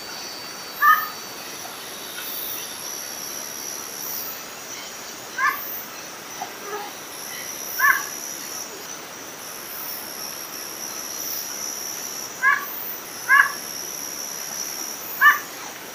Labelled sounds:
White-necked Thrush (Turdus albicollis)
- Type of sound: call
- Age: adult
- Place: Itapoá, Santa Catarina, Brazil
- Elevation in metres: 20
- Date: 2020-02-14 9:20